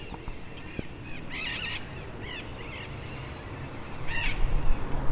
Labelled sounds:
Blue-winged Macaw (Primolius maracana)
- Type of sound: flight call
- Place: Tijuca, Teresópolis, Rio de Janeiro, Brazil
- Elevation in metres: 900
- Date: 2016-01-03 17:30